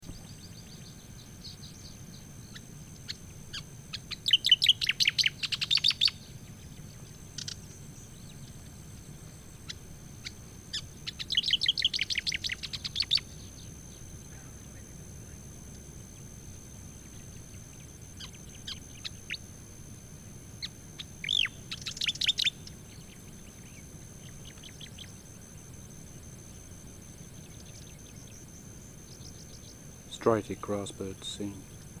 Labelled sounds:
Striated Grassbird (Megalurus palustris)
- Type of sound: song
- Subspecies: toklao
- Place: Boeng Prek Lapouv, Near Takeo, Cambodia
- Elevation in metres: 5
- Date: 2011-02-12 06:30